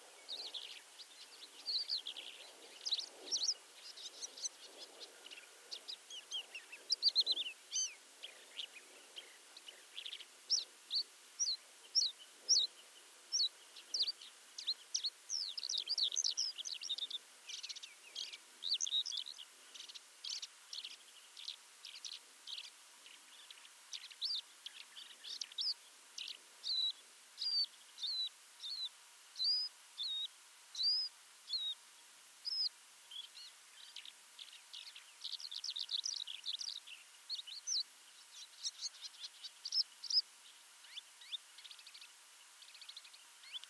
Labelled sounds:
Asian Short-toed Lark (Alaudala cheleensis)
- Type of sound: song
- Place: Nanpu sea wall, Tangshan, Hebei, China
- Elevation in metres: 0
- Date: 2013-04-28 08:00
- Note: Part of song given from perch on ground, much mimicry including Barn Swallow and Kentish Plover